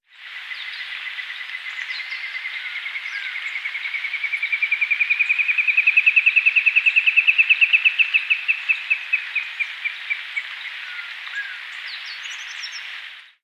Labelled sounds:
Tyrannine Woodcreeper (Dendrocincla tyrannina)
- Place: Abra Patricia road, San Martín, Peru
- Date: 2008-01-05 10:20
- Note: ID certainty 100%. (Archiv. tape 526 side A track 169 seq. A)